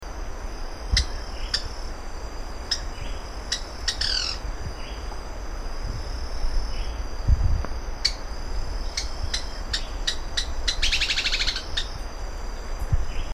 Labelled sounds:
Black-and-white Tody-Flycatcher (Poecilotriccus capitalis)
- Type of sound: call?
- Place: Peru Afluente, San Martin, Peru
- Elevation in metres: 1400
- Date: 2006-09-24 15:30